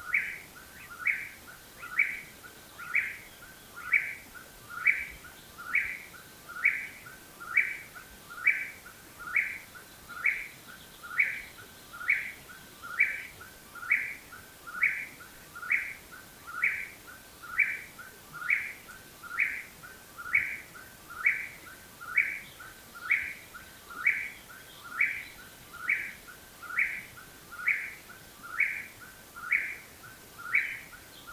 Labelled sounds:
Eastern Whip-poor-will (Antrostomus vociferus)
- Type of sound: song